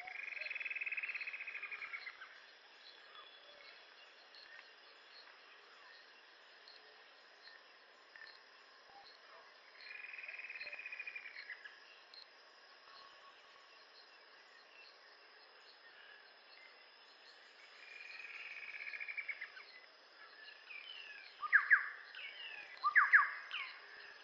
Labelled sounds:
Black-capped Antwren (Herpsilochmus atricapillus)
- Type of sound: song